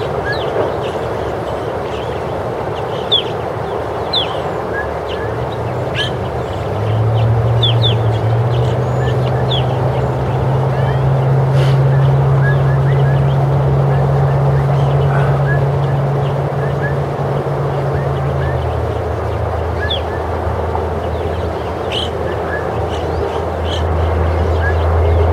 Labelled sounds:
Evening Grosbeak (Hesperiphona vespertina)
- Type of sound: Soft whistled "pwoo" contact calls among flock in addition to typical loud harsh